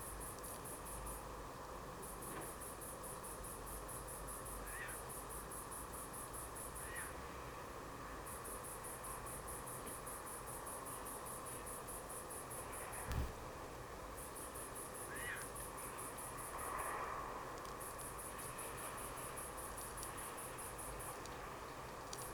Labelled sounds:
Caspian Tern (Hydroprogne caspia)
- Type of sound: nocturnal flight call